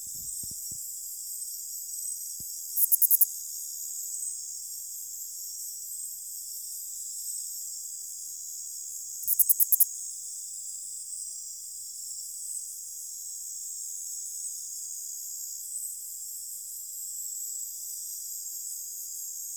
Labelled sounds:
Pacific Ducetia (Ducetia japonica)
- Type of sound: calling song
- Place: Queensland, Daintree (Cape Tribulation) National Park: Lync Heaven, Australia
- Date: 1997-10-31